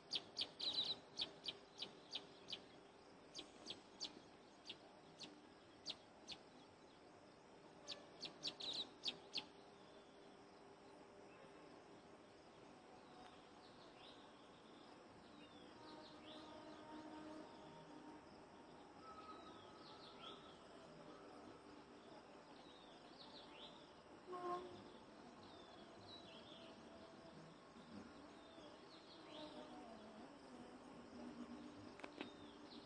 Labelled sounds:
Baya Weaver (Ploceus philippinus)
- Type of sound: song